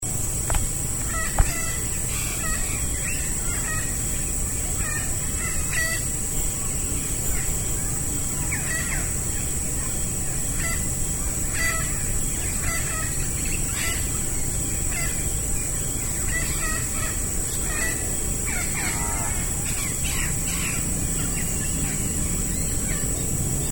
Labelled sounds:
Blue-backed Parrot (Tanygnathus sumatranus)
- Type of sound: call
- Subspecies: sumatranus
- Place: Toraut, Sulawesi, Indonesia
- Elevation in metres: 220
- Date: 2011-08-14 17:00
- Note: not seen calling